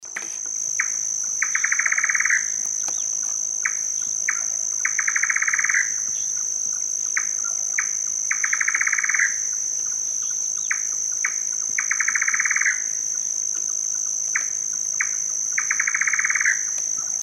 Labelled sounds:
Indian Nightjar (Caprimulgus asiaticus)
- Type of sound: call
- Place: Bhandara, Bhandara, Maharashtra, India
- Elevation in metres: 260
- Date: 2009-05-14 21:30